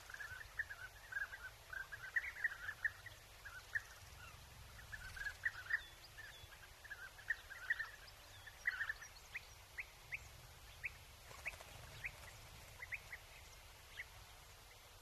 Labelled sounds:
European Bee-eater (Merops apiaster)